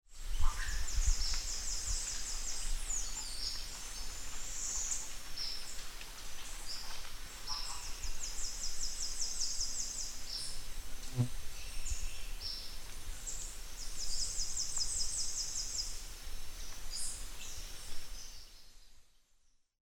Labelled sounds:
Grey-mantled Wren (Odontorchilus branickii)
- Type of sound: song
- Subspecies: minor
- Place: Reserva Mangaloma, Pichincha, Ecuador
- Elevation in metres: 900
- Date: 2012-07-10 09:30
- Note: Vocalizing from the canopy of tall forest on a ridgetop; seemed to be moving with a mixed flock. (Not seen.)